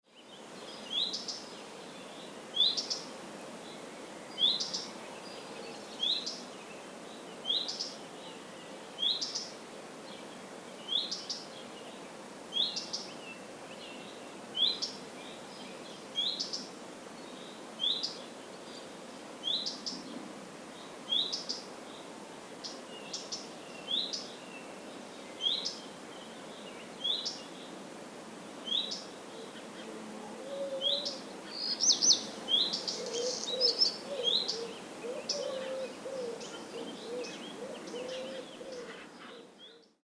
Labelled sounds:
Common Redstart (Phoenicurus phoenicurus)
- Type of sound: call
- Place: Payzac, Dordogne, Aquitaine, France
- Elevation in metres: 300
- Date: 2015-05-23 9:30